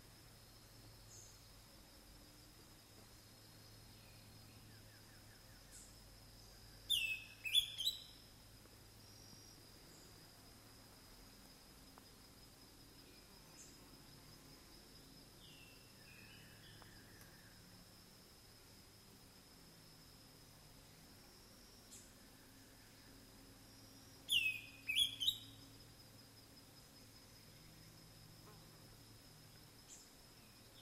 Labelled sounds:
Greenish Schiffornis (Schiffornis virescens)